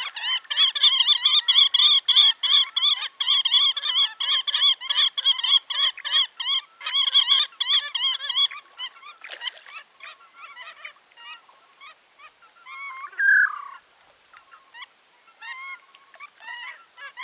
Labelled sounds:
Hooded Grebe (Podiceps gallardoi)